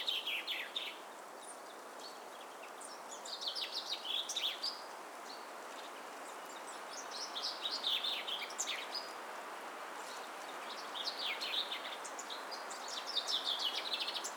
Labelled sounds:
Common Chaffinch (Fringilla coelebs)
- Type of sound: song